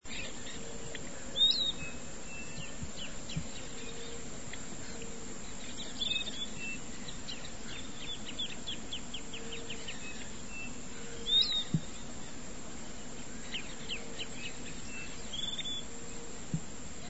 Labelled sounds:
Striped Cuckoo (Tapera naevia)
- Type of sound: song
- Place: near Laguna Suarez, Trinidad, Bolivia
- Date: 2000-10-04